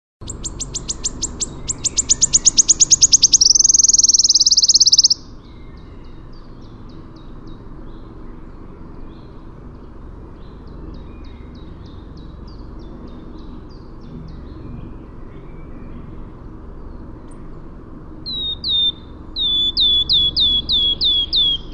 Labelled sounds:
Wood Warbler (Phylloscopus sibilatrix)
- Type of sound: song
- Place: Pollevann, Aas, Akershus, Norway
- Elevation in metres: 1
- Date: 2008-05-25